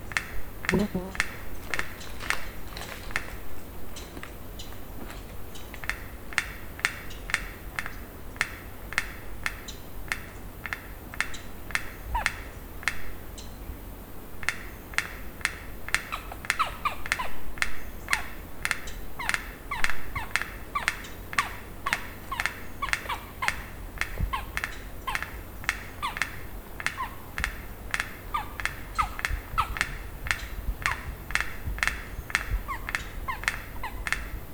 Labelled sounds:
Horned Guan (Oreophasis derbianus)
- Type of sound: alarm call